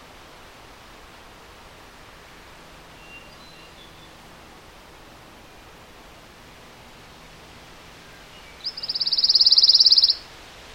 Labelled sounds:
Pine Warbler (Setophaga pinus)
- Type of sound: song